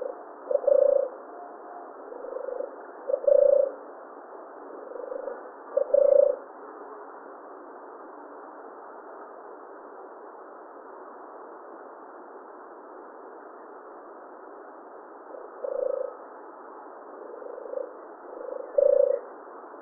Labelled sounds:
European Turtle Dove (Streptopelia turtur)
- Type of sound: song